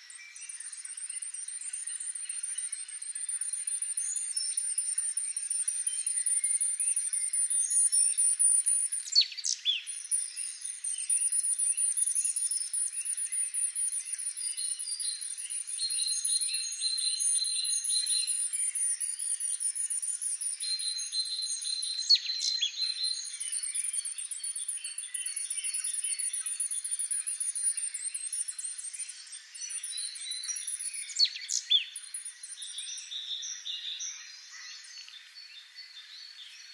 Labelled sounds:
Marsh Tit (Poecile palustris)